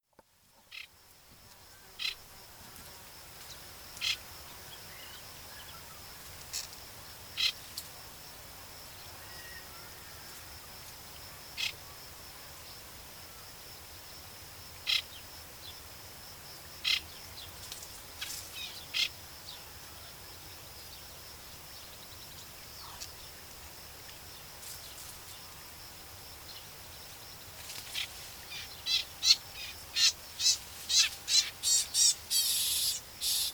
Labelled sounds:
Eurasian Reed Warbler (Acrocephalus scirpaceus)
- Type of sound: begging call
- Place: Sentina Natural Regional Reserve, San Benedetto del Tronto, AP, Italy
- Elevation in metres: 0
- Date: 2017-07-27 14:30
- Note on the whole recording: An adult feeding two youngster just fledged and well hidden among reeds